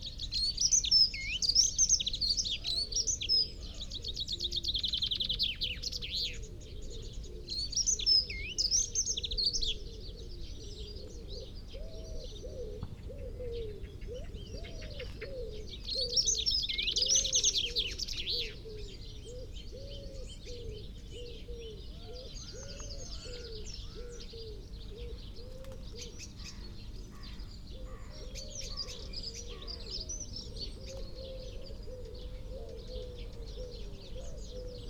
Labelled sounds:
Dunnock (Prunella modularis)
- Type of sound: song